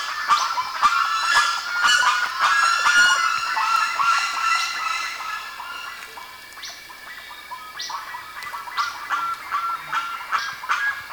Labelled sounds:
Cauca Guan (Penelope perspicax)